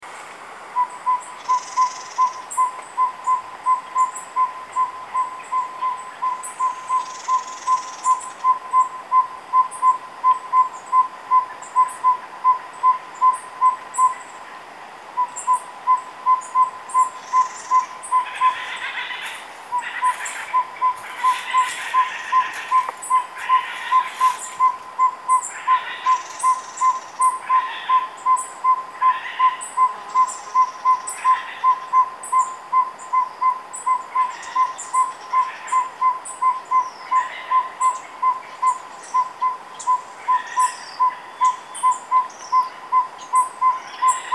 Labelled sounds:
Costa Rican Pygmy Owl (Glaucidium costaricanum)
- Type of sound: song
- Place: Savegre Valley, Cerro de la Muerte, San José, Costa Rica
- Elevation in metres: 2400
- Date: 2019-02-15